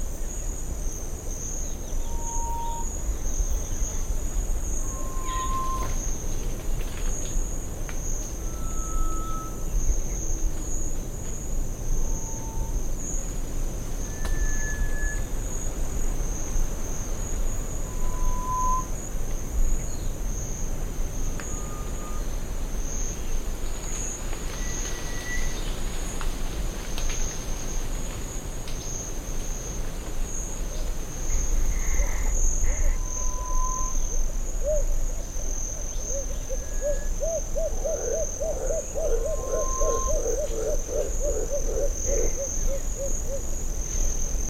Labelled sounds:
Palau Fruit Dove (Ptilinopus pelewensis)
- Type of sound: song